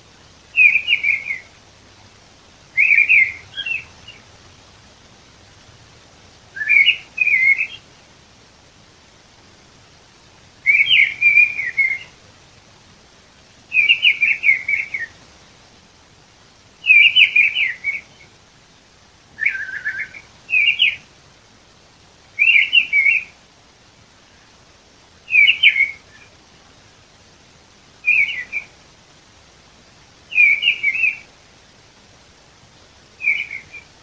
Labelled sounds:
Mistle Thrush (Turdus viscivorus)
- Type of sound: song